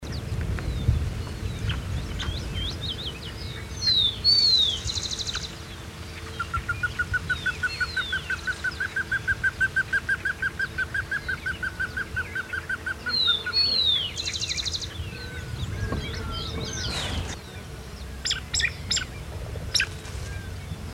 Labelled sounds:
Groove-billed Ani (Crotophaga sulcirostris)
- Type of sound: song, call
- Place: Azuay: upper Yunguilla Valley, Ecuador
- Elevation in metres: 1750
- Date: 2004-02-28 12:48